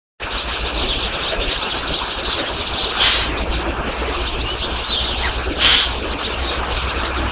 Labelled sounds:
Eurasian Jay (Garrulus glandarius)
- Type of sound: call
- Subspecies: graecus
- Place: Zlatinata, Strelcha, Pazardzhik Province, Bulgaria
- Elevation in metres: 480
- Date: 2015-03-01 14:59